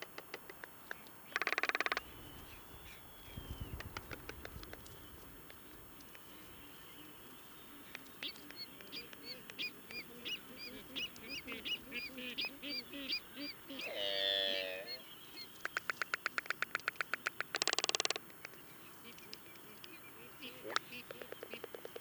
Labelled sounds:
Black-footed Albatross (Phoebastria nigripes)
- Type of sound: call
- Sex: female, male
- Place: Sand Island, Midway Atoll, United States
- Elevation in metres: 0
- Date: 1997-12-27
- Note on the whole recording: Black-footed albatross soundscape ... not filtered ... parabolic ... pair dancing